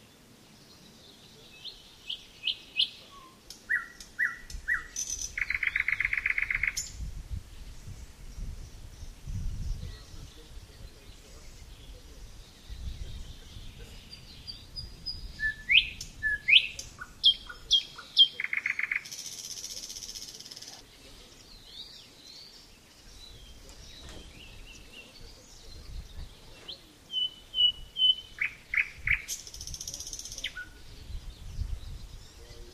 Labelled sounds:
Thrush Nightingale (Luscinia luscinia)
- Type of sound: song